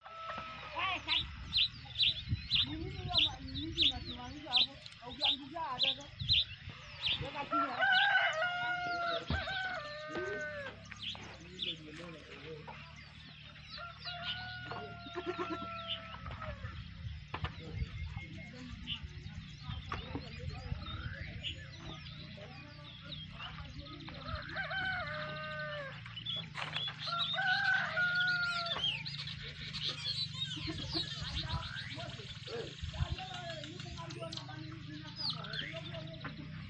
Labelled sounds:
Speke's Weaver (Ploceus spekei)
- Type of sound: call, song
- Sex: male
- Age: adult
- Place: Mandegee farm, oloitoktok, Kenya
- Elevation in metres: 1500
- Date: 2020-11-16 9:57
- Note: bird singing behind my granny house